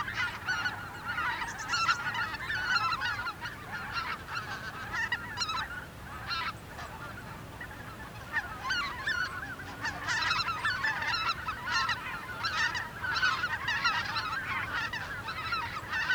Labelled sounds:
Greater White-fronted Goose (Anser albifrons)
- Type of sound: flight call